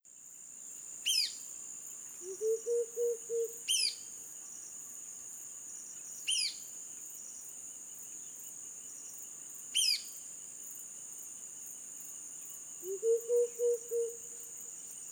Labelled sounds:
Naked-faced Barbet (Gymnobucco calvus)
- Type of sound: call
- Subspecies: calvus
- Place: Parc National de la Forêt du Banco, Abidjan, Ivory Coast
- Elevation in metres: 30
- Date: 2017-12-10 08:15